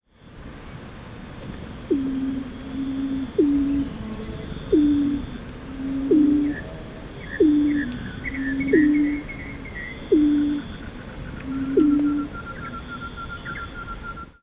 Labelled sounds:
Little Buttonquail (Turnix velox)
- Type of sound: song
- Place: Paroo Darling National Park, New South Wales, Australia
- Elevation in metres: 120
- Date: 2020-08-30 18:00
- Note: Common Bronzewing song overlaps a bit (similar pitch) with the buttonquail